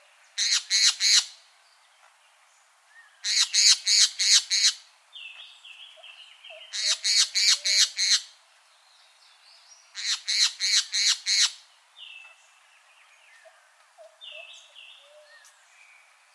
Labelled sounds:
Plain Parakeet (Brotogeris tirica)
- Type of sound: call
- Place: Reserva Ecológica de Guapi Açu (REGUA), RJ, Brazil
- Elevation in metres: 1000
- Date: 2015-10-24 12:00